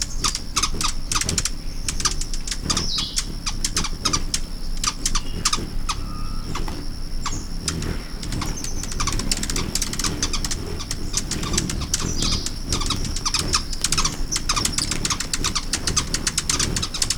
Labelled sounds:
Rufous-tailed Hummingbird (Amazilia tzacatl)
- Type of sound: call
- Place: Puntarenas, Costa Rica
- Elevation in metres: 1400
- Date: 2013-05-29 09:30